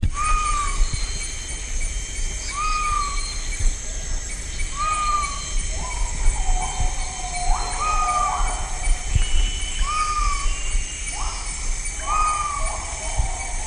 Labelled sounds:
Giant Pitta (Hydrornis caeruleus)
- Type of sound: song
- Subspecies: caeruleus
- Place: Johor, Panti Forest Reserve, Ridge Trail, Malaysia
- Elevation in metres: 20
- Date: 2011-04-03